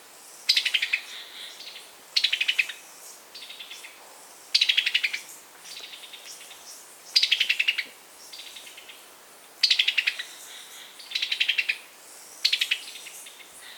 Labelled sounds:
Summer Tanager (Piranga rubra)
- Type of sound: call
- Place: Cabañas San Isidro, Cosanga, Napo, Ecuador
- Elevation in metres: 2100
- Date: 2019-11-03 00:00